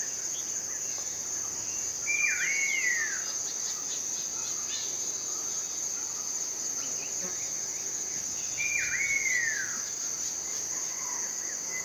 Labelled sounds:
Great Eared Nightjar (Lyncornis macrotis)
- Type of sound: song
- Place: eBird Hotspot: Khao Yai NP--Nong Phak Chi, Thailand
- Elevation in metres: 750
- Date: 2024-03-14 19:00